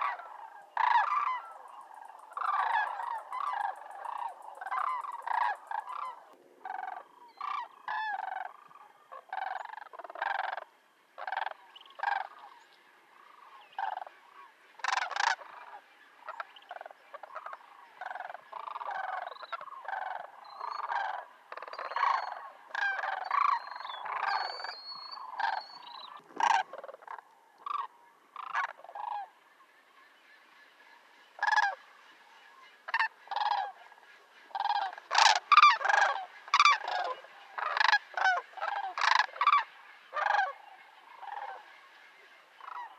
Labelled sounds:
Sandhill Crane (Antigone canadensis)
- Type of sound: call